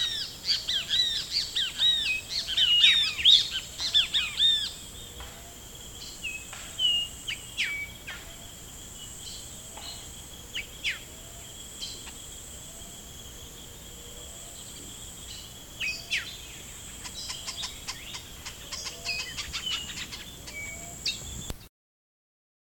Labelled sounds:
Olivaceous Saltator (Saltator olivascens)